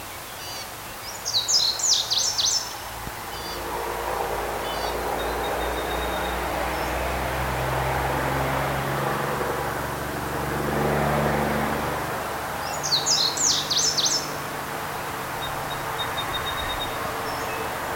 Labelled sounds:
Indigo Bunting (Passerina cyanea)
- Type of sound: subsong
- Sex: male
- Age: adult
- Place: Duke Farms, Somerset County, New Jersey, United States
- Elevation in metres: 20
- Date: 2020-06-19 08:00
- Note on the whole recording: grassland